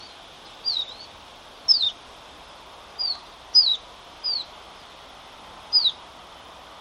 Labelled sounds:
Iberian Chiffchaff (Phylloscopus ibericus)
- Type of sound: call
- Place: Outeiro Seco (near Chaves), Chaves, Vila Real, Portugal
- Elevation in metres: 360
- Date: 2017-07-01 19:00
- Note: Perto de um lago